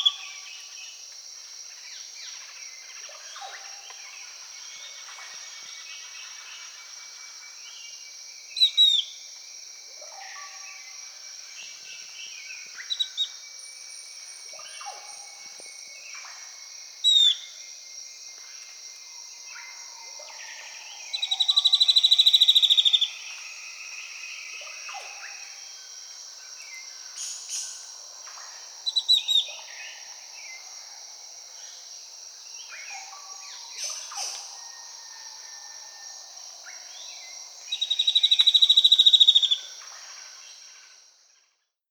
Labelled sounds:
Spot-winged Antbird (Myrmelastes leucostigma)
- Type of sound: song